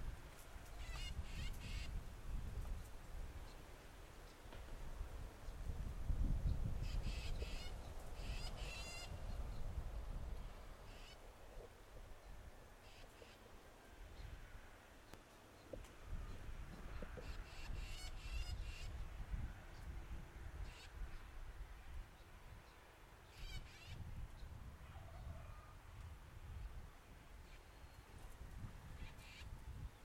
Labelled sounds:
Great Grey Shrike (Lanius excubitor)
- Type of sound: call